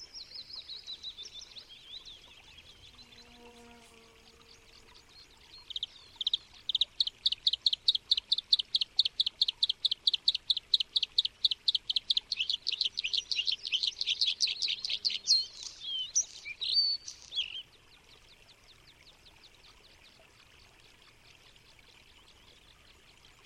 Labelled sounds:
Bluethroat (Luscinia svecica)
- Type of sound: song